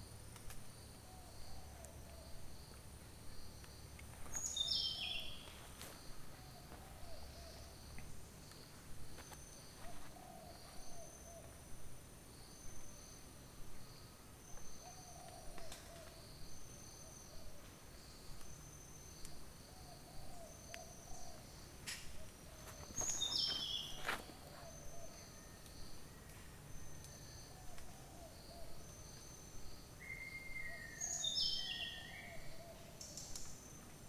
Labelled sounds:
Hainan Blue Flycatcher (Cyornis hainanus)
- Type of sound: song